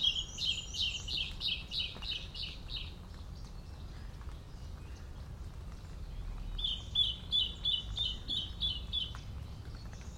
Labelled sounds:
Zappey's Flycatcher (Cyanoptila cumatilis)
- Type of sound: song